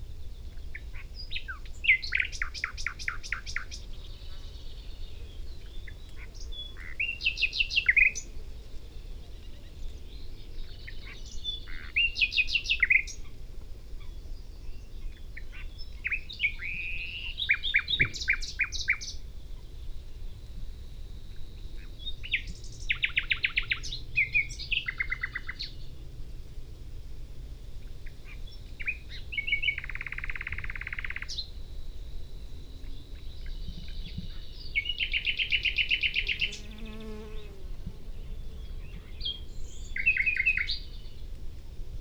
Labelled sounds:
Common Nightingale (Luscinia megarhynchos)
- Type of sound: song